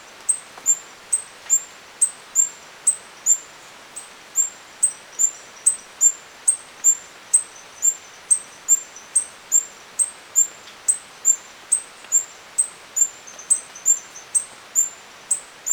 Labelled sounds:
Tawny-bellied Hermit (Phaethornis syrmatophorus)
- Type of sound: call